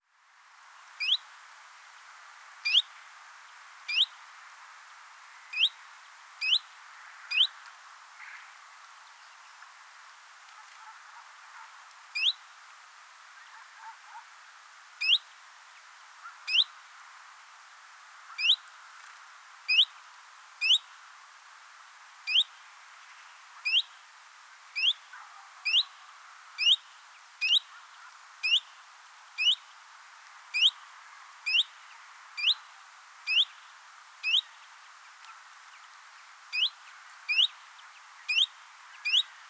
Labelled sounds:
Common Chiffchaff (Phylloscopus collybita)
- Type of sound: call
- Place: León (near Viloria de la Jurisdicción), León, Castilla y León, Spain
- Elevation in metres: 800
- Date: 2024-01-25 17:30
- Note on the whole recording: Bird calling while feeding